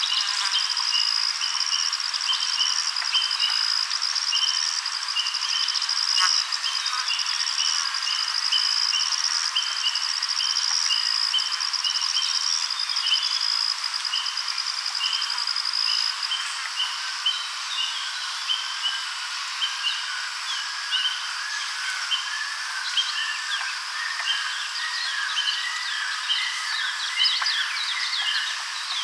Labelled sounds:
Barred Long-tailed Cuckoo (Cercococcyx montanus)
- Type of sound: song